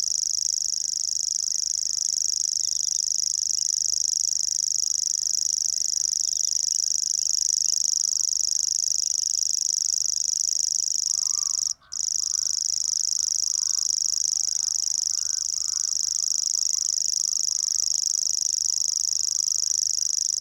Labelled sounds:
Common Grasshopper Warbler (Locustella naevia)
- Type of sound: song